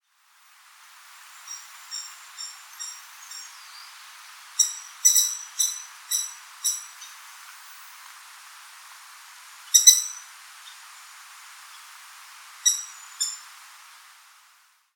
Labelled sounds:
Maroon Woodpecker (Blythipicus rubiginosus)
- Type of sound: call
- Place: Gohtong Jaya, Pahang, Malaysia
- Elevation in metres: 950
- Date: 2024-01-25 10:30